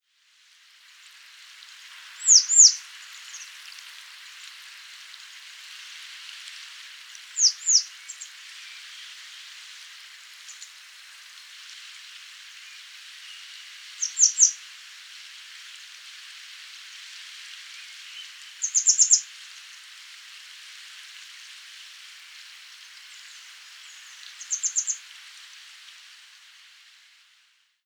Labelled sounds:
Grey Wagtail (Motacilla cinerea)
- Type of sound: call
- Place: Ceraino, Verona, Veneto, Italy
- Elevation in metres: 110
- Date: 2016-04-23 10:00